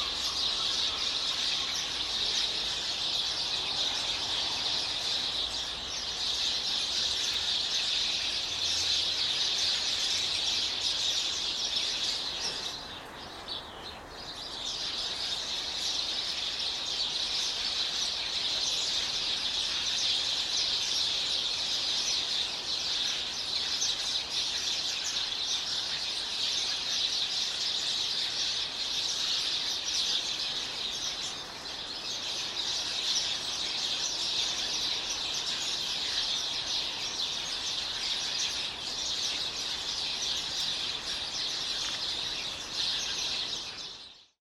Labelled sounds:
House Sparrow (Passer domesticus)
- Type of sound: call